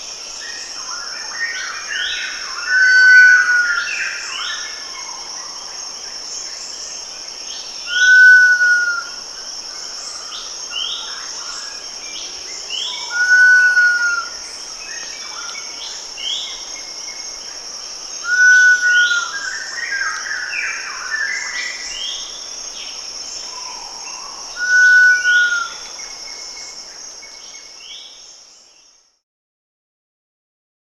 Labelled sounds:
Giant Pitta (Hydrornis caeruleus)
- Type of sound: song